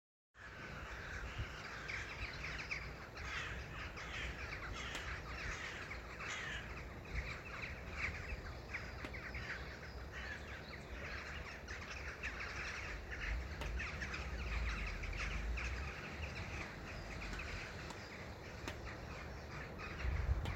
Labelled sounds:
Western Jackdaw (Coloeus monedula)
- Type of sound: flight call
- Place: San Giovanni in Fiore, Provincia di Cosenza, Calabria, Italy
- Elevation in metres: 1100
- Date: 2021-02-01 15:05
- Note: roost